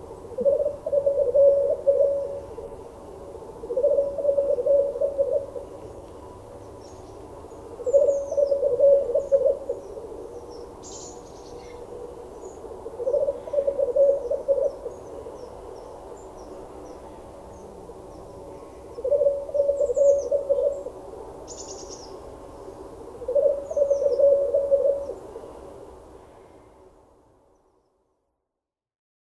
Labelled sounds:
Black Grouse (Lyrurus tetrix)
- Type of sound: song